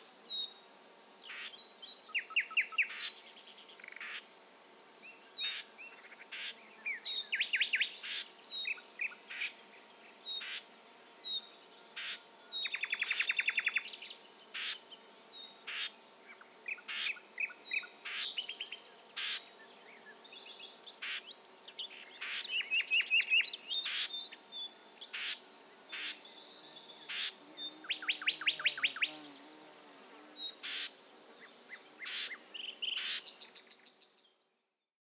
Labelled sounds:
Common Whitethroat (Curruca communis)
- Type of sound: call